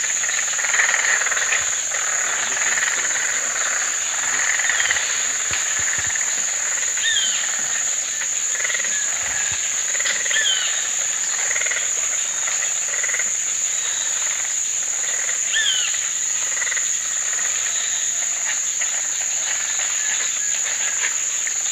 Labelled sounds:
Agami Heron (Agamia agami)
- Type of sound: song